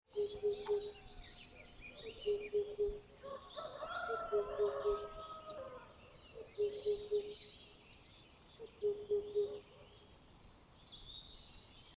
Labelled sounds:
Himalayan Cuckoo (Cuculus saturatus)
- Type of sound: call, song
- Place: Yuksom, West Sikkim, Sikkim, India
- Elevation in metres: 1600
- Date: 2016-04-10 07:15